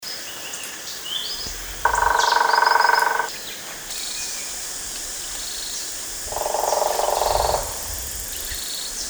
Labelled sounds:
Pale-headed Woodpecker (Gecinulus grantia)
- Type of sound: drumming
- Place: Dong Nai, Tân Phú, Đồng Nai, Vietnam
- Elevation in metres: 120
- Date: 2018-03-24 11:30
- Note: In dense, tall bamboo along road north of Park HQ